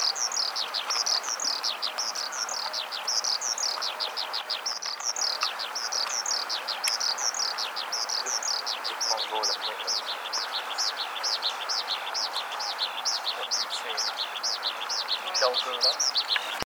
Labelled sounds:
Oriental Skylark (Alauda gulgula)